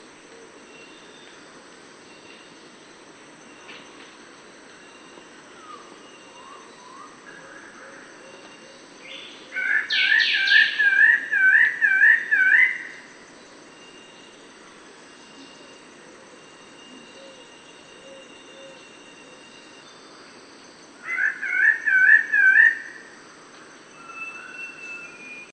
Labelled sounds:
King Bird-of-paradise (Cicinnurus regius)
- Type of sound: call